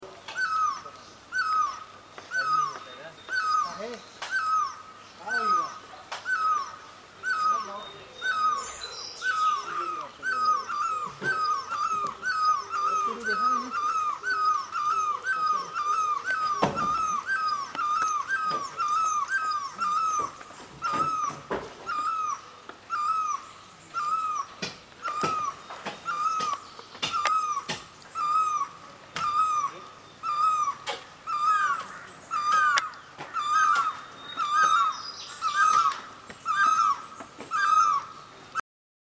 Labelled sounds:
Great Barbet (Psilopogon virens)
- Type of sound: call, song
- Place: Sarahan, Shimla, Himachal Pradesh, India
- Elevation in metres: 2200
- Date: 2012-06-06 15:00